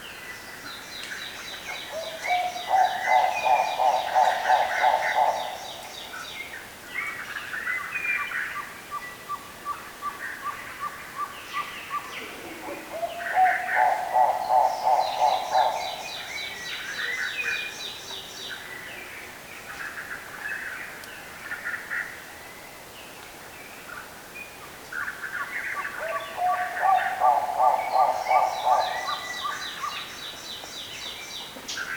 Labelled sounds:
Livingstone's Turaco (Tauraco livingstonii)
- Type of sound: song